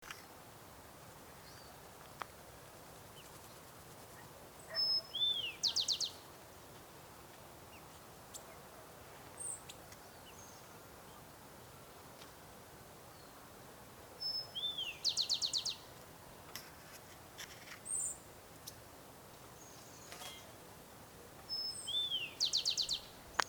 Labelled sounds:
Rufous-collared Sparrow (Zonotrichia capensis)
- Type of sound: song
- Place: Parque Ecológico Pionono Sopó, Cundinamarca, Colombia
- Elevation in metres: 3200
- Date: 2015-01-18 09:00